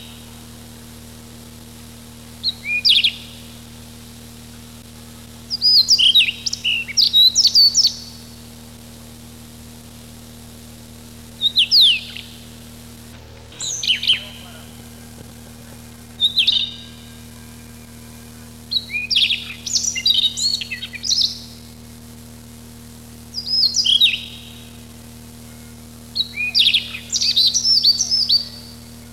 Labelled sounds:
Siberian Rubythroat (Calliope calliope)
- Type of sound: song